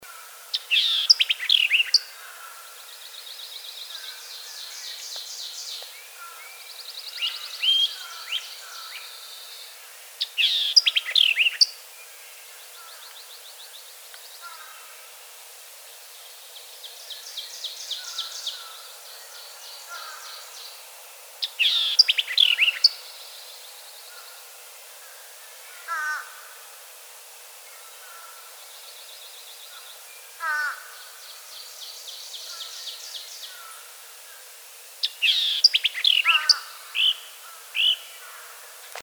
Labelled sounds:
White-eyed Vireo (Vireo griseus)
- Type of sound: song
- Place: Shad Landing St Pk, Worcester, Maryland, United States
- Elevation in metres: 0
- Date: 1995-04-29
- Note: Natural song from a bird in understory by creek in mixed disturbed loblolly pine-deciduous woodland